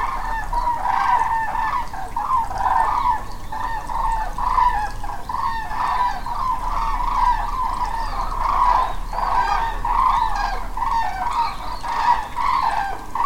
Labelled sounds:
Common Crane (Grus grus)